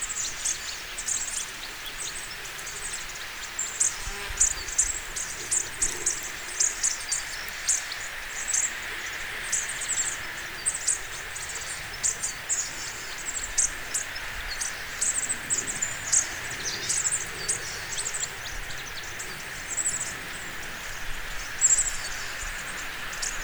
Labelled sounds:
American Bushtit (Psaltriparus minimus)
- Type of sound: call